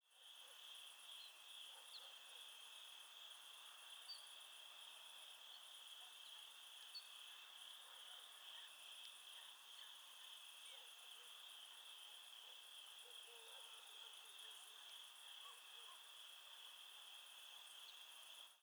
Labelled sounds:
Ortolan Bunting (Emberiza hortulana)
- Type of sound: nocturnal flight call
- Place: Sakhalvasho, Adjara, Georgia
- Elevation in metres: 340
- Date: 2021-09-08 22:45